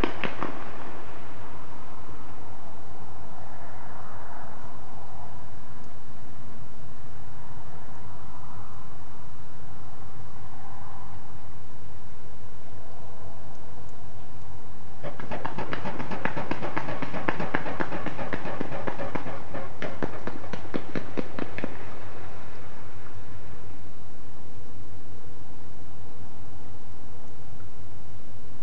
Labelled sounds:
Mute Swan (Cygnus olor)